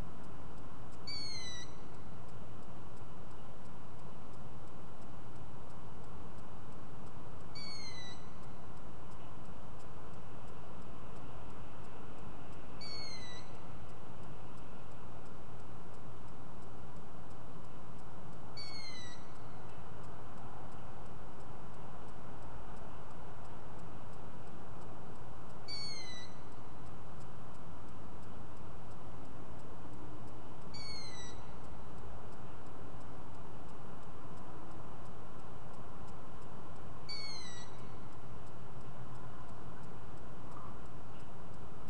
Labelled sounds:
Long-eared Owl (Asio otus)
- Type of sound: call?